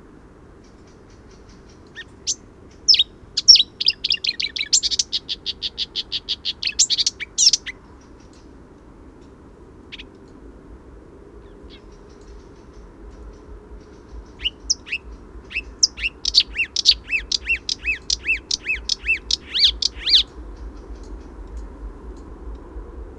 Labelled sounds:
Marsh Warbler (Acrocephalus palustris)
- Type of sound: song